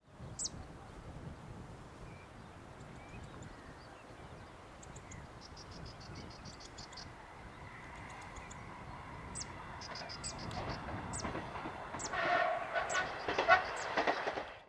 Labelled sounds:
Zitting Cisticola (Cisticola juncidis)
- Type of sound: flight call, song
- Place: Salinas da Ribeira do Almargem, Tavira, Faro, Portugal
- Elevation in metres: 0
- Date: 2021-03-17 10:37